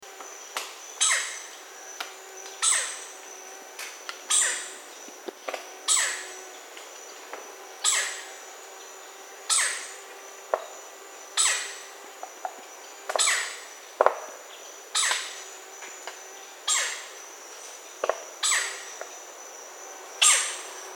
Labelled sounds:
Red-necked Woodpecker (Campephilus rubricollis)
- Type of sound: call
- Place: La Escalera, Sierra de Lema, Bolívar, Venezuela
- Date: 2006-12-31 10:45
- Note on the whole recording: calls being given by a female, and the quiet double-taps by a male